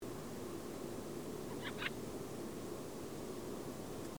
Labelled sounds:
Fieldfare (Turdus pilaris)
- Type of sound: call, flight call, nocturnal flight call
- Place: Driel, Overbetuwe, Gelderland, Netherlands
- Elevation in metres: 10
- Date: 2019-10-28 01:12